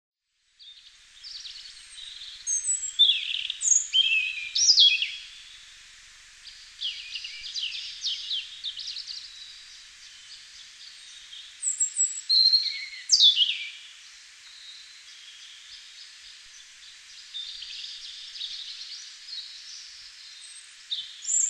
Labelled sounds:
European Robin (Erithacus rubecula)
- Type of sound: song
- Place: Isla de la Palma (near Santa Cruz de la Palma), Santa Cruz de Tenerife, Canarias, Spain
- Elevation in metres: 1600
- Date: 2012-12-12 10:00